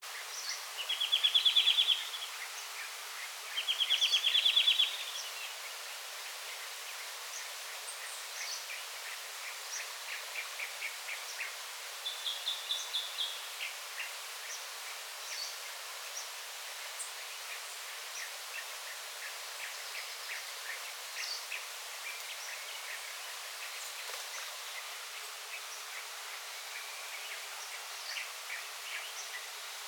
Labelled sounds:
Grey-capped Warbler (Eminia lepida)
- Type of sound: song
- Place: Gitathuru River, Lower Kabete, Nairobi County, Kenya
- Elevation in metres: 1800
- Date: 2022-01-10 10:26
- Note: Bird singing low down in remnant forest near stream. Unsure of the Northern Double-collared Sunbird which calls at 0:11. Recording amplified and high pass filters applied using Audacity